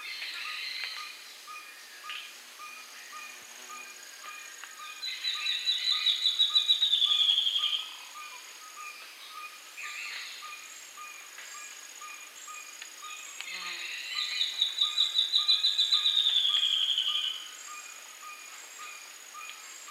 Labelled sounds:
Rufous-faced Antbird (Myrmelastes rufifacies)
- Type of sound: song